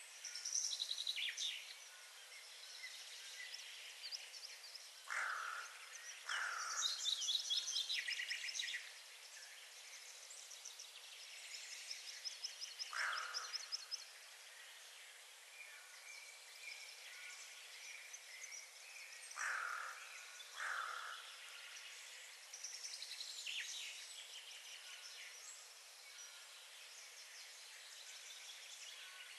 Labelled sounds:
Greater Spotted Eagle (Clanga clanga)
- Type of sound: call